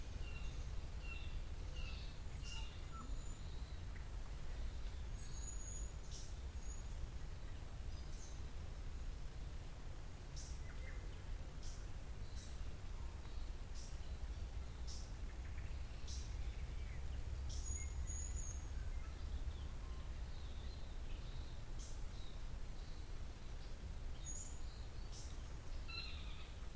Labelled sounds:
Stitchbird (Notiomystis cincta)
- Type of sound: call
- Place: Rotokare Scenic Reserve (near Rawhitiroa), South Taranaki District, Taranaki, New Zealand
- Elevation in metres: 190
- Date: 2017-05-02 16:30